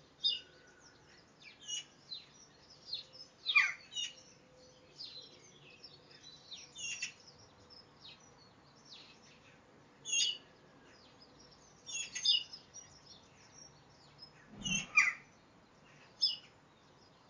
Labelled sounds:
Eurasian Magpie (Pica pica)
- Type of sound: begging call